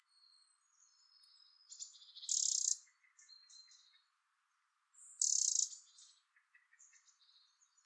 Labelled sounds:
Eurasian Wren (Troglodytes troglodytes)
- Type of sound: call
- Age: adult
- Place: Dahme-Spreewald (near Heidesee), Brandenburg, Germany
- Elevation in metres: 40
- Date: 2024-02-15 08:00